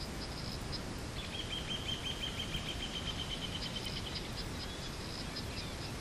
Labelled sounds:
Rufous Hornero (Furnarius rufus)
- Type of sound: song
- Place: Estrada do Balneário, PARNA Lagoa do Peixe, Mostardas, Rio Grande do Sul, Brazil
- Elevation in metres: 0
- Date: 2013-10-26 18:00
- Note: Along road in marshy region